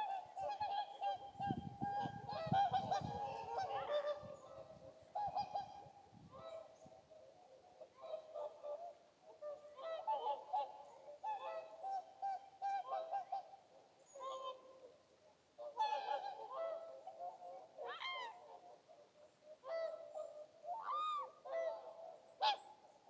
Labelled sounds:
Whooper Swan (Cygnus cygnus)
- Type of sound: call